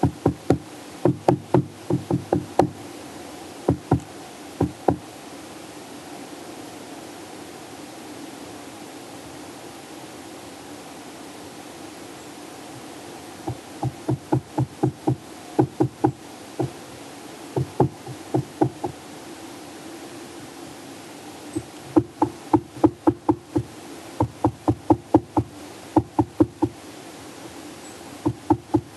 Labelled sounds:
Black Woodpecker (Dryocopus martius)
- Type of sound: drumming